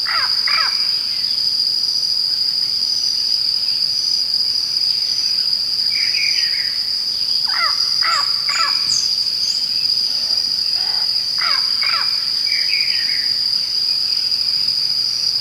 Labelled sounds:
Turquoise-fronted Amazon (Amazona aestiva)
- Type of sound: call